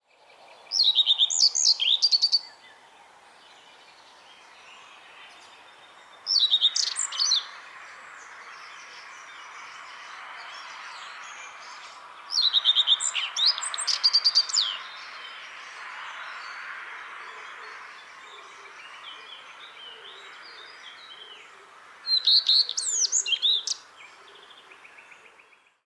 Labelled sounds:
Common Redstart (Phoenicurus phoenicurus)
- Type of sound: song
- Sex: male
- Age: adult
- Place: South Park (near Głogów), Dolnośląskie Voivodeship, Poland
- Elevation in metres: 110
- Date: 2022-05-03 07:35
- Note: park in the city